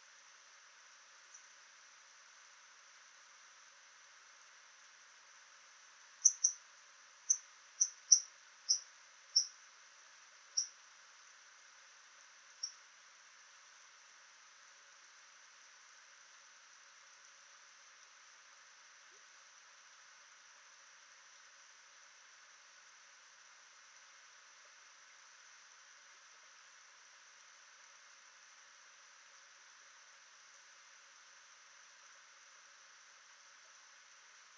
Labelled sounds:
White-throated Dipper (Cinclus cinclus)